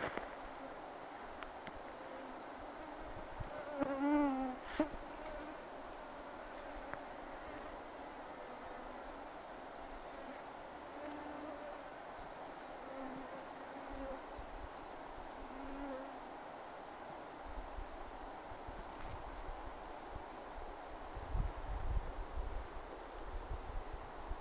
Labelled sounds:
Brambling (Fringilla montifringilla)
- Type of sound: alarm call